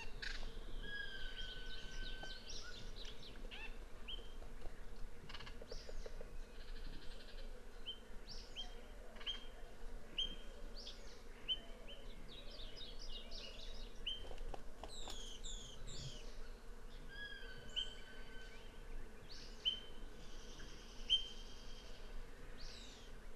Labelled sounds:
Streak-backed Oriole (Icterus pustulatus)
- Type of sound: call